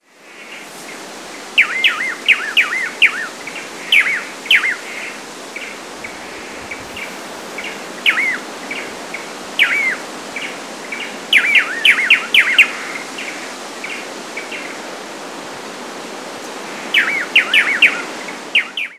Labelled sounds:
Blue Manakin (Chiroxiphia caudata)
- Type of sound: call
- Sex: male
- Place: São Francisco Xavier, São José dos Campos, São Paulo state, Brazil
- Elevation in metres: 1300
- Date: 2013-08-23 08:00
- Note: Three males calls near one female in the forest